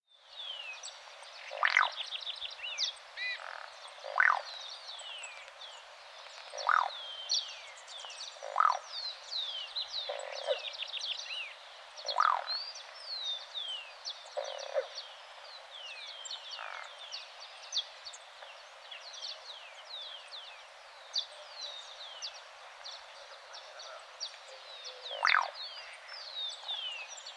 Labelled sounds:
Croaking Ground Dove (Columbina cruziana)
- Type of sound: song